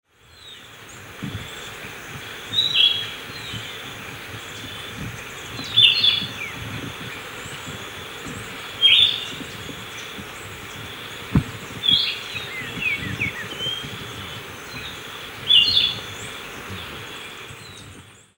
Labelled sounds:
Pale-eyed Thrush (Turdus leucops)
- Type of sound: song
- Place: Zamora-Chinchipe: NNE Chito, Ecuador
- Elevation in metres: 1435
- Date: 1997-01-03 17:00